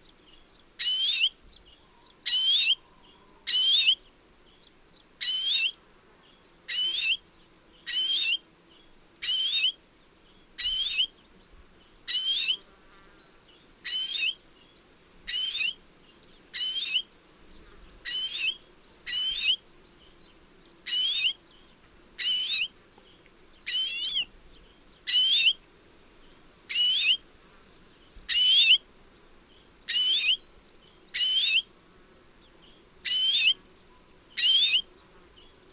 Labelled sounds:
European Greenfinch (Chloris chloris)
- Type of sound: alarm call